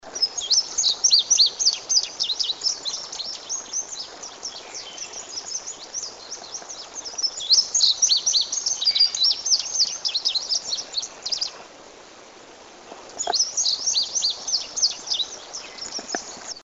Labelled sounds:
Indigo Bunting (Passerina cyanea)
- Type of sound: song
- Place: Seven Islands Wildlife Refuge, Knoxville, Tennessee, United States
- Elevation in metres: 100
- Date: 2008-06-19